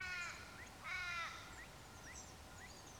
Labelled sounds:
Red-lored Whistler (Pachycephala rufogularis)
- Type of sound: call
- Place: Euabalong, Cobar Shire Council, New South Wales, Australia
- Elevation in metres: 160
- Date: 2020-07-11 17:23